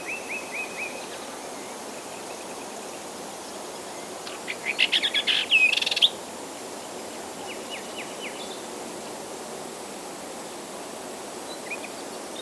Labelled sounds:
Western Orphean Warbler (Curruca hortensis)
- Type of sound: song